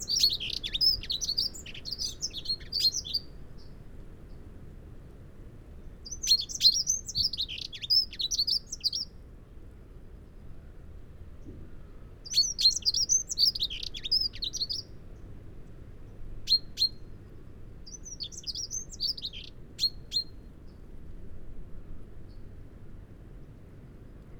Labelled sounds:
Dunnock (Prunella modularis)
- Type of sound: song
- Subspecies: modularis
- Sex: male
- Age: adult
- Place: Ryedale District (near Helperthorpe), North Yorkshire, England, United Kingdom
- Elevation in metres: 80
- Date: 2020-03-15 07:45
- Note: Dunnock song ... parabolic with dpa 4060s to MIxPre3 ... not filtered ... background noise